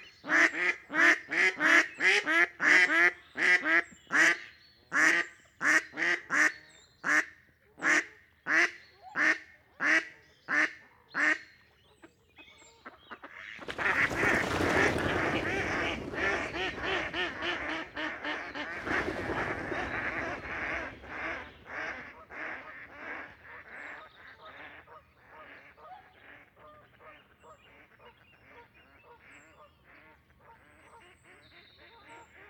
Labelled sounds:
Mallard (Anas platyrhynchos)